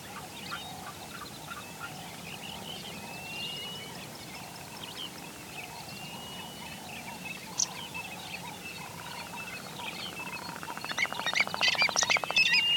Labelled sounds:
Orange River Francolin (Scleroptila gutturalis)
- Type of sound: song